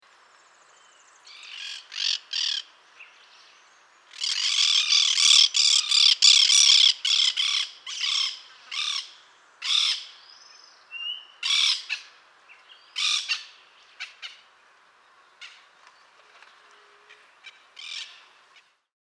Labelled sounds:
Monk Parakeet (Myiopsitta monachus)
- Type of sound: call
- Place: Taco Pozo, Chaco, Argentina
- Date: 2013-10-22 09:00